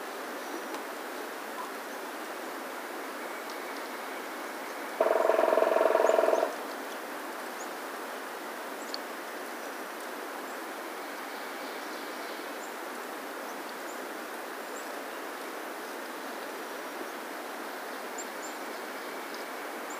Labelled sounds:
Northern Flicker (Colaptes auratus)